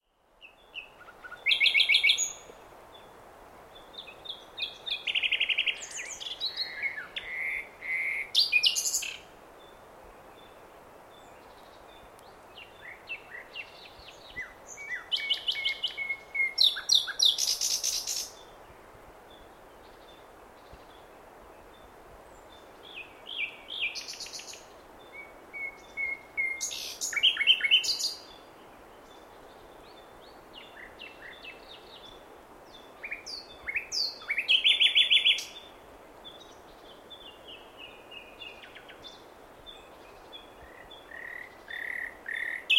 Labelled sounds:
Common Nightingale (Luscinia megarhynchos)
- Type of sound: song
- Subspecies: golzii
- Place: Ashen grove, Almaty province, Kazakhstan
- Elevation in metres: 700
- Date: 2017-06-29 06:30
- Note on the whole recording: Two singing in close proximity; neither seen in dense riparian vegetation